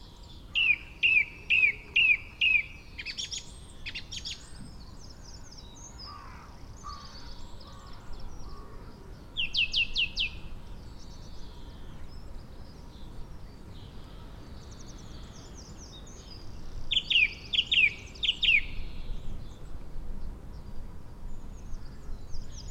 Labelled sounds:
Song Thrush (Turdus philomelos)
- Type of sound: song